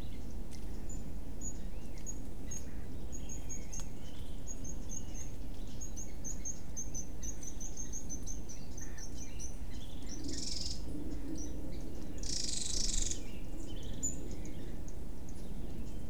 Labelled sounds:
Thorn-tailed Rayadito (Aphrastura spinicauda)
- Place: Estancilla, Valdivia, Chile
- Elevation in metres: 10
- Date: 2024-01-23 11:00